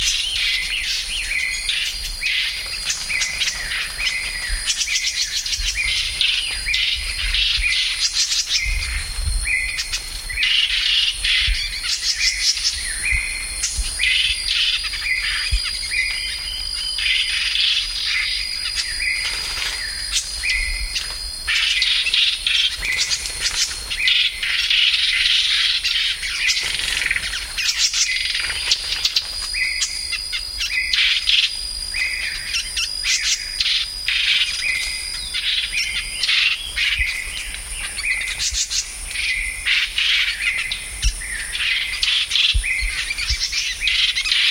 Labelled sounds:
Grey-cheeked Tit-Babbler (Mixornis flavicollis)
- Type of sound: call
- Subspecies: flavicollis
- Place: Cijungkulon, Ujung Kulon, Pandeglang Regency, Banten, Indonesia
- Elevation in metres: 30
- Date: 1987-02-27 13:00